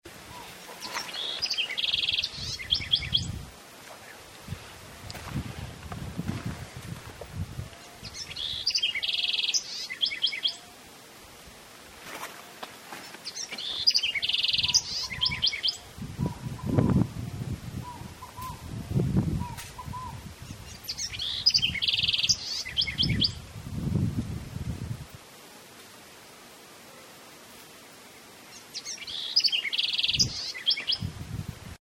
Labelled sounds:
House Wren (Troglodytes aedon)
- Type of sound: song
- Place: Parque Nacional Cerro Saroche, Lara, Venezuela
- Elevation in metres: 800
- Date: 2014-03-16 15:30